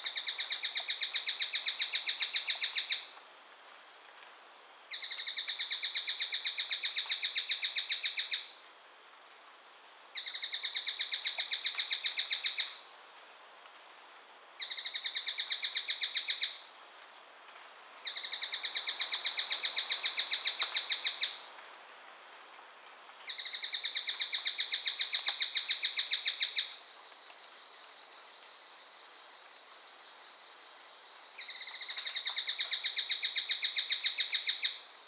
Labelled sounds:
Silvery-fronted Tapaculo (Scytalopus argentifrons)